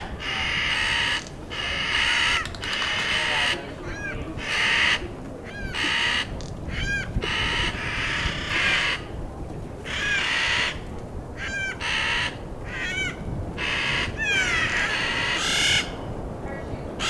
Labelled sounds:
Clark's Nutcracker (Nucifraga columbiana)
- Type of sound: call
- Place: Lake George, Mammoth Lakes, Mono County, California, United States
- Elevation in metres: 2800
- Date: 2017-11-11 12:31
- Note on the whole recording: Recorded in a picnic area along the shore of a Lake. Human voices may be audible in the background. Habitat: open lodgepole pine forest. Equipment: Sony PCM-M10 recorder and a Sennheiser ME67 microphone. Edits: trimmed and normalized to -3 dB